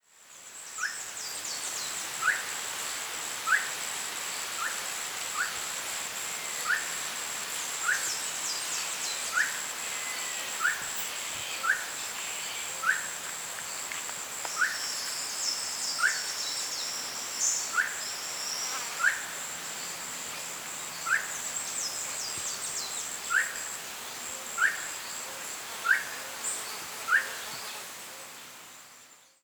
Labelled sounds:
Crested Oropendola (Psarocolius decumanus)
- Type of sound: call
- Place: Route de Guatemala (Kourou), French Guiana
- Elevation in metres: 10
- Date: 2020-02-18 18:00